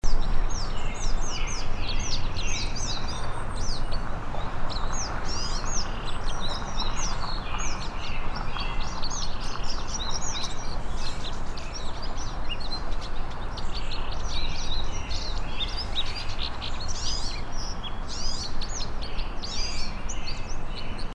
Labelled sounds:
Pine Siskin (Spinus pinus)
- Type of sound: courtship sounds
- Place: Swan Lake, Victoria, Vancouver Island, BC, Canada
- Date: 2013-03-31 09:14